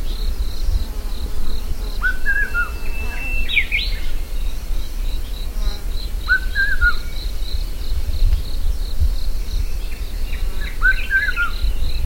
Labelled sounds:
Streak-breasted Scimitar Babbler (Pomatorhinus ruficollis)
- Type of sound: song